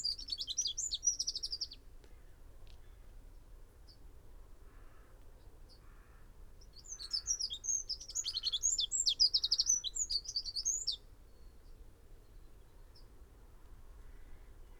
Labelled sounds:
Eurasian Wren (Troglodytes troglodytes)